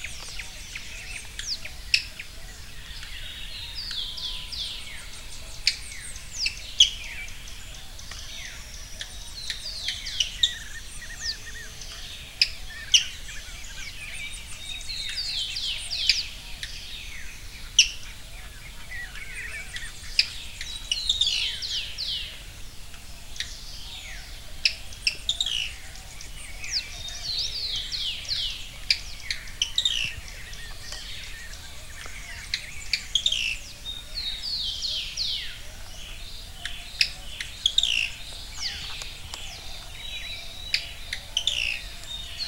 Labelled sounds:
Pearly-vented Tody-Tyrant (Hemitriccus margaritaceiventer)